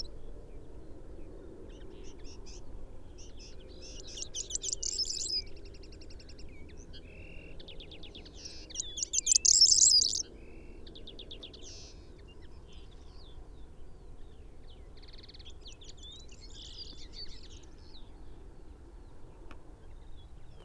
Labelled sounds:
Corn Bunting (Emberiza calandra)
- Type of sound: song